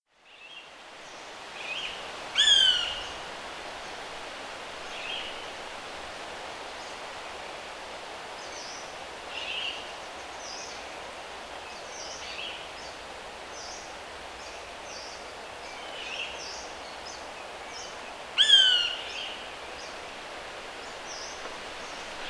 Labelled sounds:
Lesser Yellownape (Picus chlorolophus)
- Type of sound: call
- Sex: male
- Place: Doi Chiang Dao, Den Ya Kat substation, Thailand
- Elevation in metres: 1500
- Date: 2014-12-20 07:15
- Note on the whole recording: Same bird as XC210581. Calling from atop a dead tree at sunrise. Unseen birds in background are Large Cuckooshrike and most likely a Stripe-breasted Woodpecker